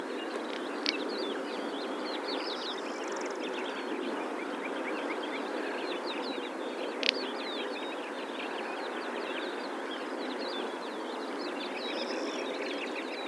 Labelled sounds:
Little Bustard (Tetrax tetrax)
- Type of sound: song
- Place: Arrondissement d'Aix-en-Provence (near Eyguières), Bouches-du-Rhone, Provence-Alpes-Côte d'Azur, France
- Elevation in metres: 80
- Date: 2022-05-08 07:00
- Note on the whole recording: 2-3 birds displaying